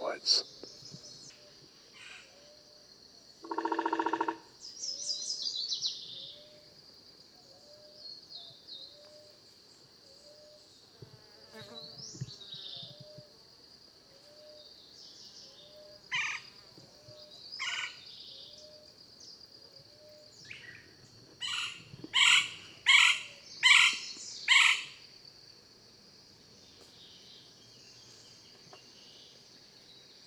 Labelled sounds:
Gila Woodpecker (Melanerpes uropygialis)